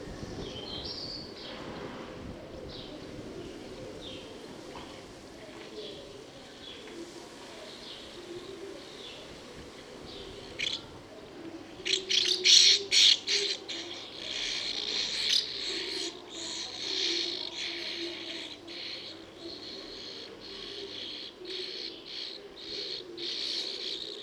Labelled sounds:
Common House Martin (Delichon urbicum)